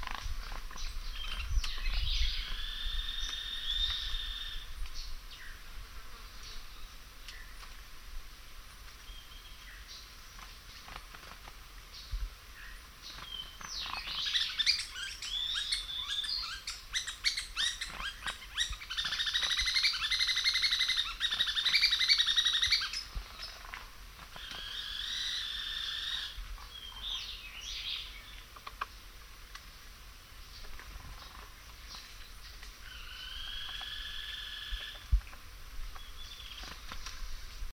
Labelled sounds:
Scarlet-backed Woodpecker (Veniliornis callonotus)